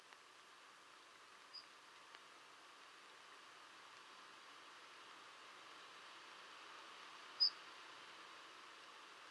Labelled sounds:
Ortolan Bunting (Emberiza hortulana)
- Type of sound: nocturnal flight call
- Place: Plaça Vila VNG - Catalunya, Spain
- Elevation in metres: 20
- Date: 2021-04-28 02:09